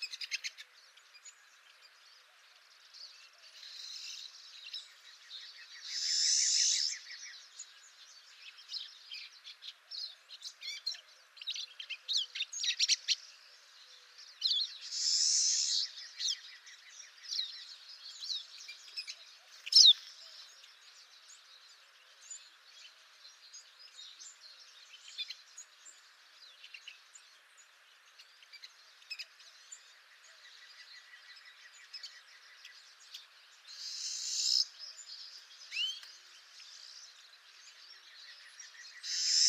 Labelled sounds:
Pine Siskin (Spinus pinus)